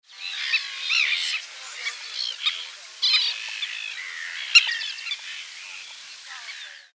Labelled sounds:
South American Tern (Sterna hirundinacea)
- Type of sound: call
- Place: Laguna Santa Maria, Magallanes, XII Region, Chile
- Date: 2005-11-15